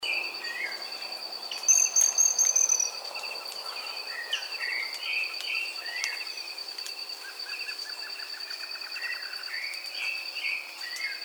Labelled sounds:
Ochraceous Piculet (Picumnus limae)
- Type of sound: song
- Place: Araripe National Forest, Crato, Ceará State, Brazil
- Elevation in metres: 900
- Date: 2013-01-16 07:00
- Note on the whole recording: Response to playback from male about 7-10m up in canopy of leguminus tree within short-stature (canopy about 10-12m) sandy-soil forest